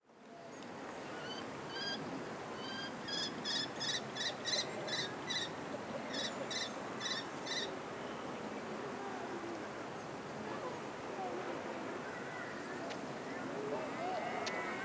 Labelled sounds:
Common Kestrel (Falco tinnunculus)
- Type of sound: call
- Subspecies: tinnunculus
- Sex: female, male
- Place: Iles du Frioul, Marseille, Bouches-du-Rhône, Provence-Alpes-Côte d'Azur, France
- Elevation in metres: 10
- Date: 2015-10-31 15:30
- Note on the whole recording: A male and a female interacting on a cliff. High-pass filter (500Hz, 6dB)